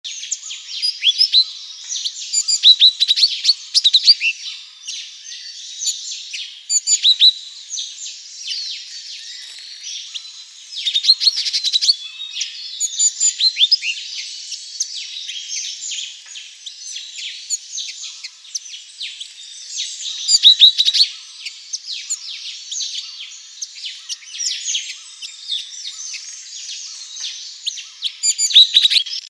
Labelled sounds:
Yellow-cheeked Tit (Machlolophus spilonotus)
- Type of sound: song
- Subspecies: subviridis
- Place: Doi Inthanon National Park, Thailand
- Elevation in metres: 1700
- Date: 2012-03-25